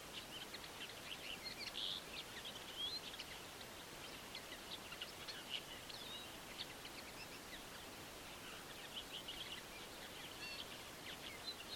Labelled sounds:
Common Linnet (Linaria cannabina)